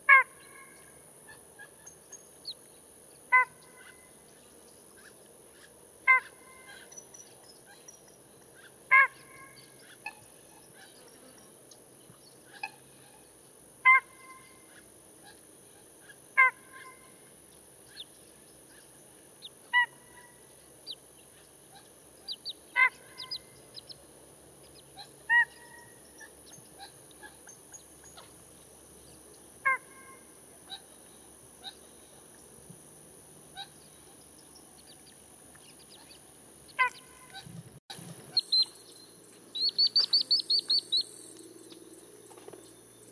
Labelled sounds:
Pied-billed Grebe (Podilymbus podiceps)